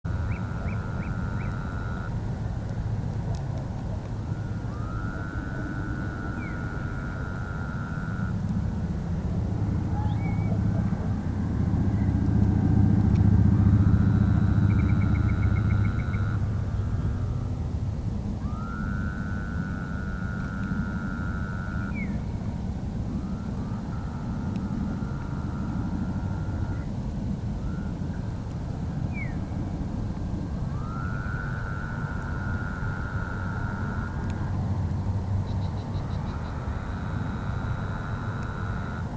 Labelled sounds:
Yellow-breasted Chat (Icteria virens)
- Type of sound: song
- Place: Albuquerque, Bernalillo County, New Mexico, United States
- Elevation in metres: 1500
- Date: 2014-05-15 23:00
- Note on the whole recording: Recording taken from a sandbar in the Rio Grande in Albuquerque the night after a full moon. The chats were not very vocal until about an hour-and-a-half after the moon rose over the cottonwoods. The singing toads are Woodhouses. Recording made a few minutes before 11pm on May 15